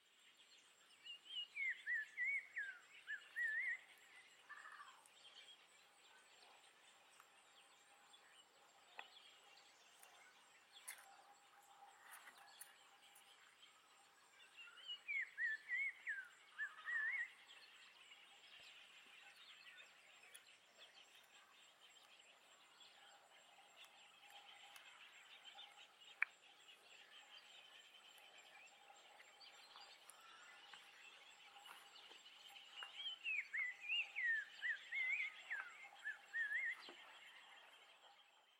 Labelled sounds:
Black-crowned Tchagra (Tchagra senegalus)
- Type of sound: song
- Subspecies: senegalus
- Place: Lac Rose, Rufisque, Senegal
- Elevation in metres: 2
- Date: 2015-08-09 08:45
- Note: Probably the same bird as XC267617